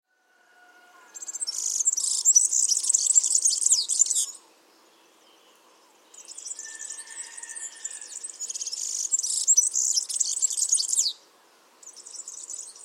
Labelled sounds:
European Serin (Serinus serinus)
- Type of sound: song
- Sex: male
- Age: adult
- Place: As Pozas, O Freixo, Sanxenxo, Galicia, Spain
- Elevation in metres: 0
- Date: 2023-03-04 13:00
- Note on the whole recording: Two males perched on a pine